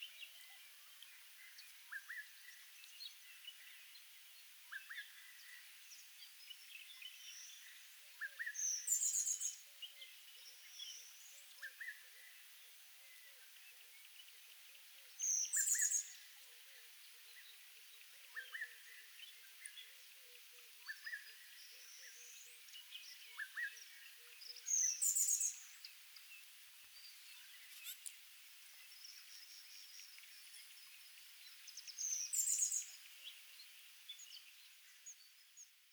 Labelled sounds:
Swamp Flycatcher (Muscicapa aquatica)
- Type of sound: song